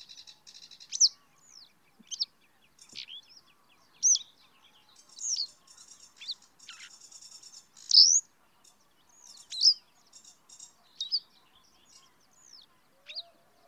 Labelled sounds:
Western Yellow Wagtail (Motacilla flava)
- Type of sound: song